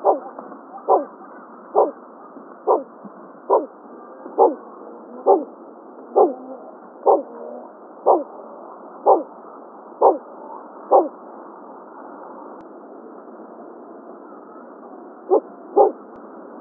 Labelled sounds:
Bulwer's Petrel (Bulweria bulwerii)
- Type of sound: call